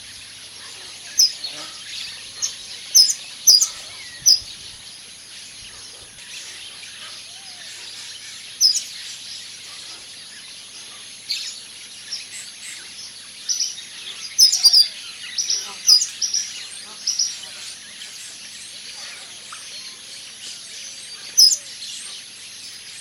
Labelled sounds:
Olive-spotted Hummingbird (Talaphorus chlorocercus)
- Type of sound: call
- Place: Uarini, State of Amazonas, Brazil
- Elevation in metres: 40
- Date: 2018-04-05 08:00